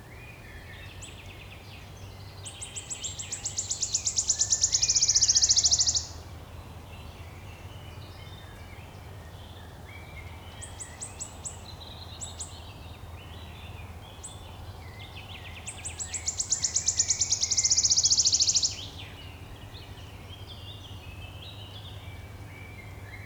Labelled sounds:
Wood Warbler (Phylloscopus sibilatrix)
- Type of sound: song